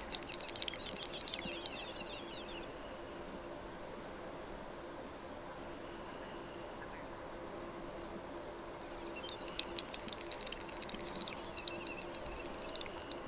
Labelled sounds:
Great Snipe (Gallinago media)
- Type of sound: lekking display